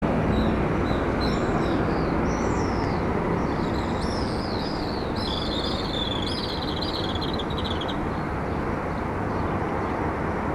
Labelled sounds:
Pacific Swift (Apus pacificus)
- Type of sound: flight call, song
- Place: Yakutsk, Gorod Yakutsk, Respublika Sakha (Yakutiya), Russian Federation
- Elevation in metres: 100
- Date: 2021-06-02 08:00